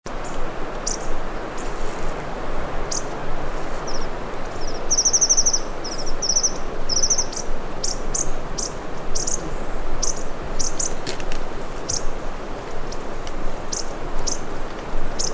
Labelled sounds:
American Bushtit (Psaltriparus minimus)
- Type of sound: alarm call, call
- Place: Rocky Point Bird Observatory, Metchosin, Vancouver Island, BC, Canada
- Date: 2012-09-01 10:57